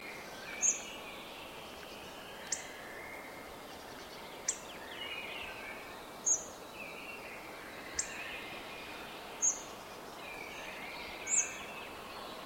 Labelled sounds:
Hawfinch (Coccothraustes coccothraustes)
- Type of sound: call
- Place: Kotten, Winterswijk, Gelderland, Netherlands
- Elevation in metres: 40
- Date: 2017-04-20 08:00